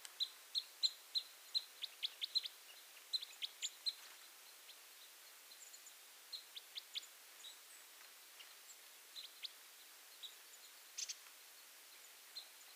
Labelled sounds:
Red Crossbill (Loxia curvirostra)